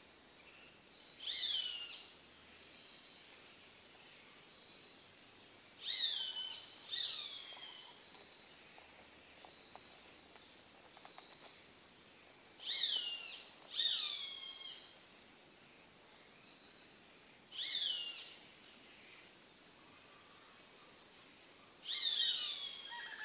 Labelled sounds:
Roadside Hawk (Rupornis magnirostris)
- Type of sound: call